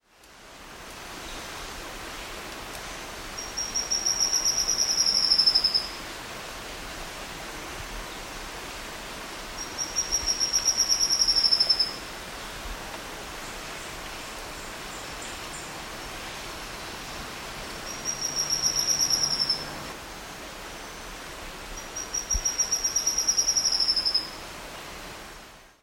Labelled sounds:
Roraiman Antbird (Myrmelastes saturatus)
- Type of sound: song
- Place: La Escalera, Bolívar, Venezuela
- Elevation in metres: 1400
- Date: 2013-02-06 00:00